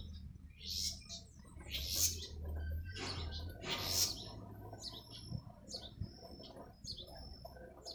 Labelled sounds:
House Wren (Troglodytes aedon)
- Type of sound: call
- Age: adult
- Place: Cananéia, Cananéia, São Paulo, Brazil
- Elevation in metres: 10
- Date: 2019-11-19 17:58
- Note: Bird near the nest located in the roof of a house